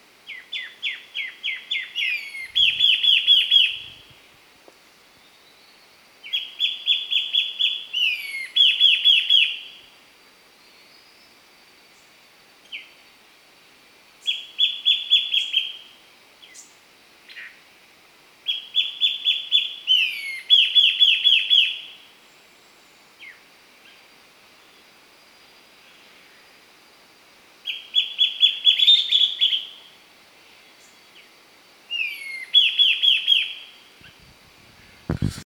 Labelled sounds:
Himalayan Cutia (Cutia nipalensis)
- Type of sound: call